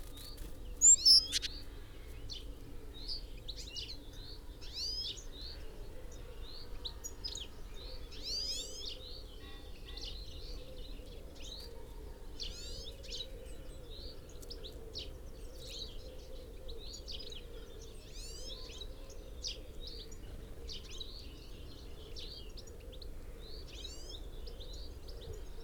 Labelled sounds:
Great Tit (Parus major)
- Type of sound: call